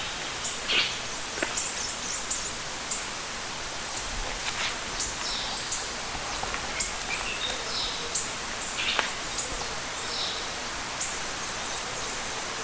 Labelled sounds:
St. Lucia Oriole (Icterus laudabilis)
- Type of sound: call
- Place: Quilesse Forest Reserve, west of Micoud, St. Lucia, St Lucia
- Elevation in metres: 270
- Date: 1994-04-25
- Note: One call near beginning, another near end